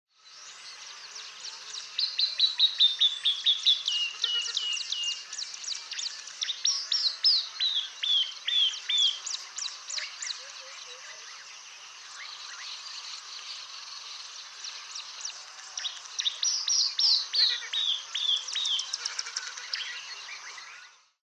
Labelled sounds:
Red-faced Cisticola (Cisticola erythrops)
- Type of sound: song
- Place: farms west of Chisamba, Central province, Zambia
- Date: 2017-12-04 05:30